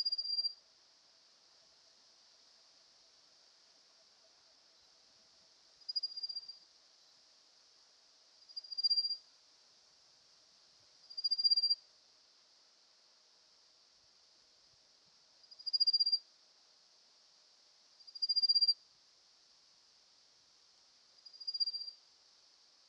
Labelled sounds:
Rufous-faced Warbler (Abroscopus albogularis)
- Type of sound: song